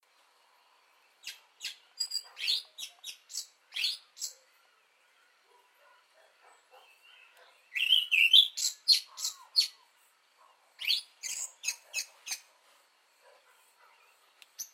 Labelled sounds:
Olive Thrush (Turdus olivaceus)
- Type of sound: song
- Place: Grahamstown, Western District, Eastern Cape, South Africa
- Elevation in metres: 600
- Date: 2017-04-07 18:30
- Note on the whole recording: Bird seen and heard singing in the dusk chorus from a large tree in a suburban garden